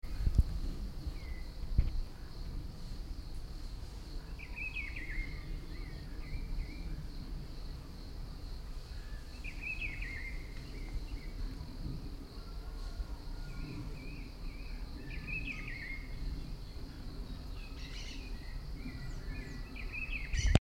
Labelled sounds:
Rufous-browed Peppershrike (Cyclarhis gujanensis)
- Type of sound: song
- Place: Iporá, State of Goiás, Brazil
- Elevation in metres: 600
- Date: 2013-09-14 07:17
- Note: The specimen was recorded in dry forest at Fazenda Macaco. This record is part of Mateus França de Souza's data for master dissertation in UEG-RENAC